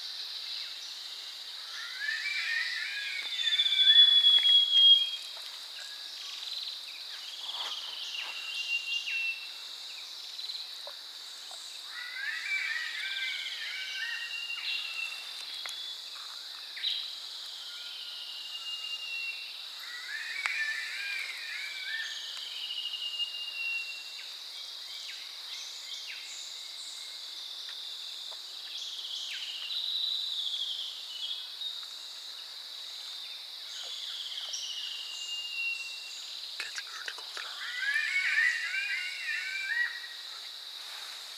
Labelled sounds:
Chestnut-bellied Fantail (Rhipidura hyperythra)
- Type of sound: song